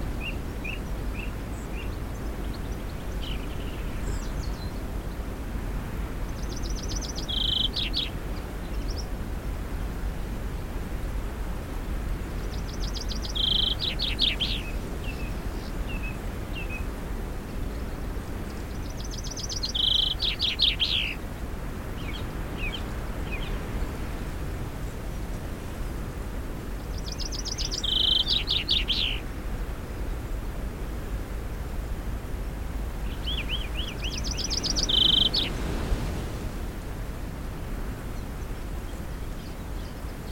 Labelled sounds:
Common Chaffinch (Fringilla coelebs)
- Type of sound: song